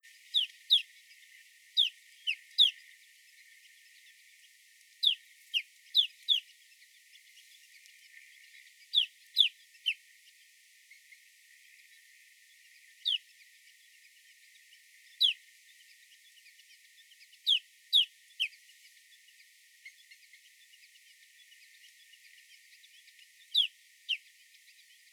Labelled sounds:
Scarlet-chested Sunbird (Chalcomitra senegalensis)
- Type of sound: call
- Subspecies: lamperti
- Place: Hyena Dam, Nairobi National Park, Nairobi County, Kenya
- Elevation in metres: 1700
- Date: 2023-01-17 08:41